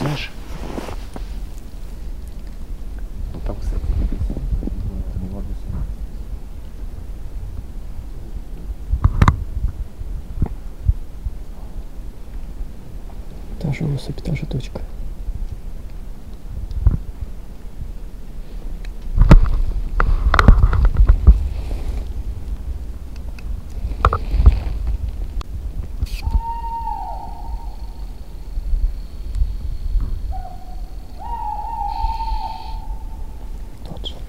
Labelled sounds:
Tawny Owl (Strix aluco)
- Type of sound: song